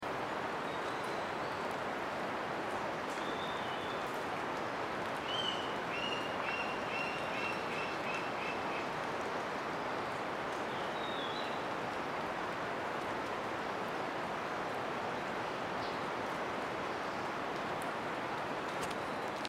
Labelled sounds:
Bay Woodpecker (Blythipicus pyrrhotis)
- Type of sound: call
- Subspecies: pyrrhotis
- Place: Mezoma, Nagaland, India
- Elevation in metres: 1800
- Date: 2018-10-21 06:04